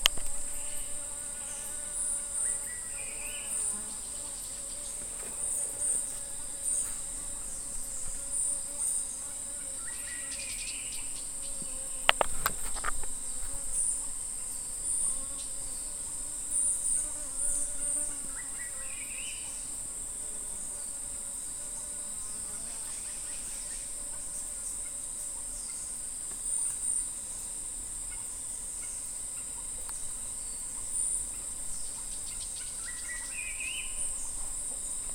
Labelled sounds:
Philippine Bulbul (Hypsipetes philippinus)
- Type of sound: song
- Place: Lake Holon South Cotabato Mindanao, Philippines
- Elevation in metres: 1350
- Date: 2018-05-14 12:30